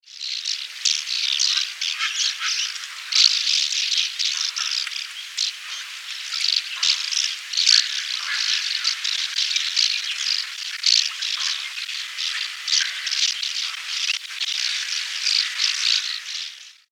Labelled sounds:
Streak-throated Swallow (Petrochelidon fluvicola)
- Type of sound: call
- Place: Ranganathittu Bird Sanctuary, Cauvery River, Karnataka, India
- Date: 2004-12-16